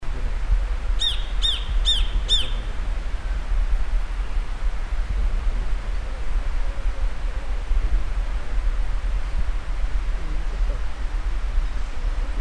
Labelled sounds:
Melanesian Kingfisher (Todiramphus tristrami)
- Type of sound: song
- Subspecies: alberti
- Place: Ranongga, Western Province, Solomon Islands
- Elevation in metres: 150
- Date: 2006-12-16 12:00
- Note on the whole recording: Not seen. Tape ref. Edirol 16_1200